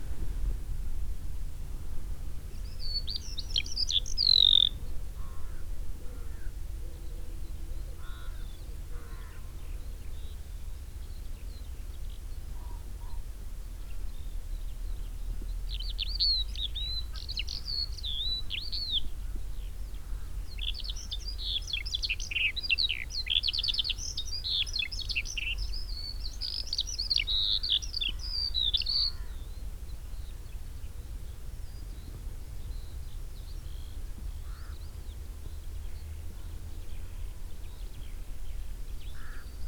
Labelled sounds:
Eurasian Skylark (Alauda arvensis)
- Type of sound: call, song
- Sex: male
- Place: Ryedale District (near West Lutton), North Yorkshire, England, United Kingdom
- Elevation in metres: 100
- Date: 2012-05-05 08:25
- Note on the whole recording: Skylark soundscape ... not filtered ... parabolic ... some footfalls ... size 12